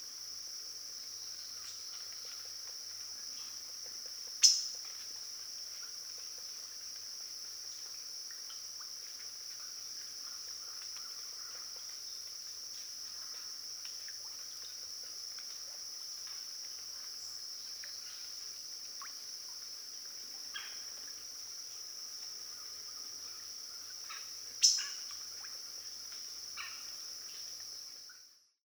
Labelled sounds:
Northern Waterthrush (Parkesia noveboracensis)
- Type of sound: call